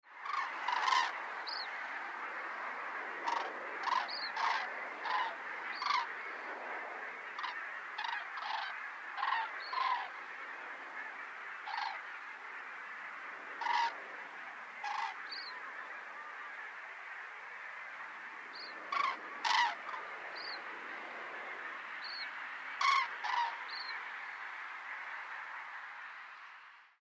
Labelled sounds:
Common Crane (Grus grus)
- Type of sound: flight call
- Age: adult, juvenile
- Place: Saltfjärden, Kirkkonummi, Uusimaa, Finland
- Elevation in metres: 10
- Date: 2015-09-05 15:50